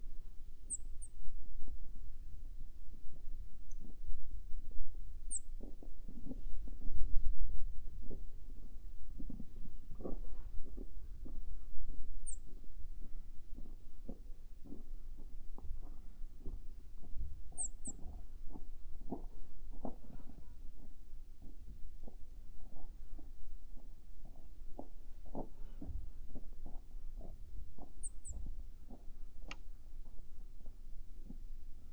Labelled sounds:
Godlewski's Bunting (Emberiza godlewskii)
- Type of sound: call
- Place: Lamaiin Hiid, Saixan-Ovoo, Dundgovi, Mongolia
- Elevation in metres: 1300
- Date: 2023-05-28 06:54
- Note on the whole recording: Two birds on a small on a small ledge. Two types of call recorded : - Type 1 : XC835919 XC835918 XC835924 - Type 2 : XC835922